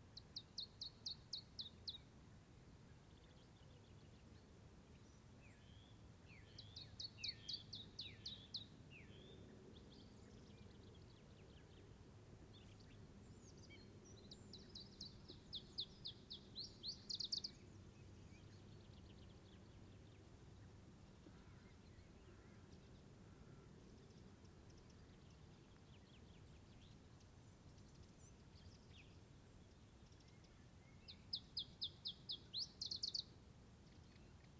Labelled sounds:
Iberian Chiffchaff (Phylloscopus ibericus)
- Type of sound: song